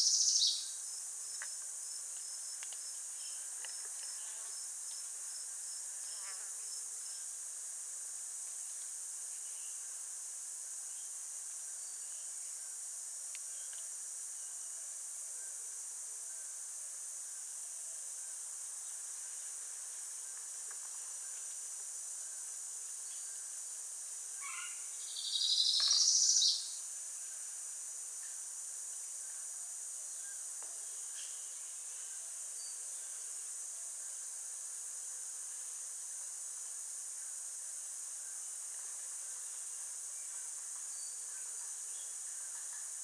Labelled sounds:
Tropical Parula (Setophaga pitiayumi)
- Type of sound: song